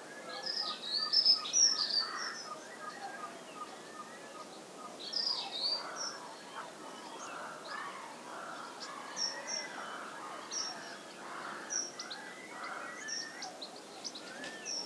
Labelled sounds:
Dunnock (Prunella modularis)